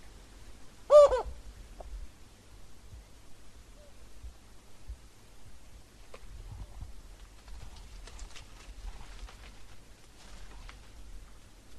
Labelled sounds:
Jocotoco Antpitta (Grallaria ridgelyi)